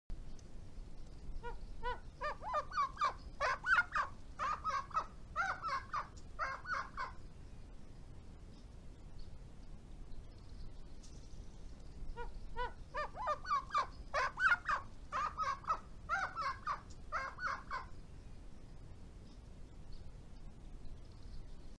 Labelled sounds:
Arabian Partridge (Alectoris melanocephala)
- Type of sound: call
- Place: ayn aishat, Oman
- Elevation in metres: 5
- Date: 2016-12-25 11:30